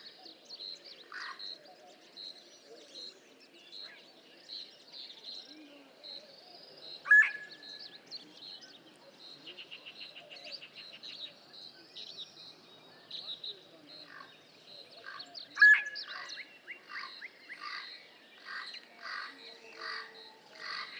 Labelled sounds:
Elegant Quail (Callipepla douglasii)